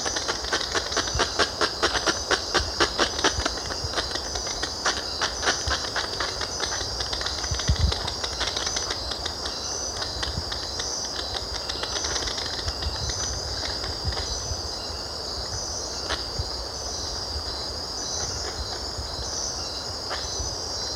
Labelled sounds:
Oilbird (Steatornis caripensis)
- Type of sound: calls